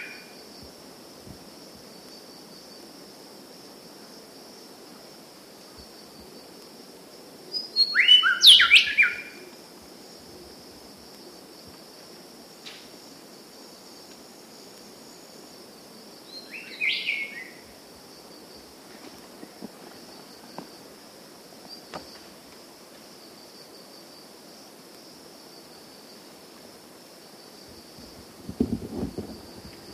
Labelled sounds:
Yellow-throated Whistler (Pachycephala macrorhyncha)
- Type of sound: song